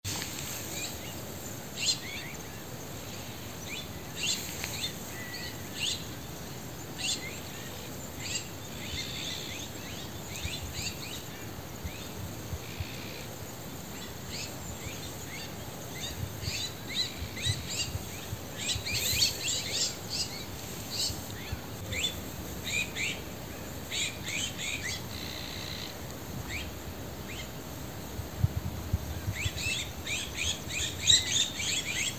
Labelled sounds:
Iberian Magpie (Cyanopica cooki)
- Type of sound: call
- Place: Cuenca Alta del Manzanares (near Soto del Real), Madrid, Comunidad de Madrid, Spain
- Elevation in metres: 950
- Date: 2020-06-21 9:16